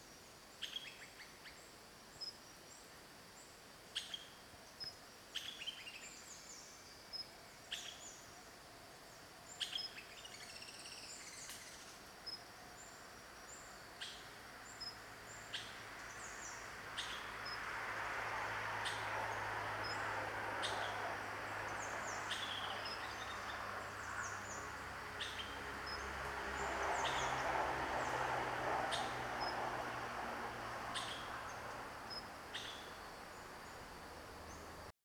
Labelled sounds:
Streaked Flycatcher (Myiodynastes maculatus)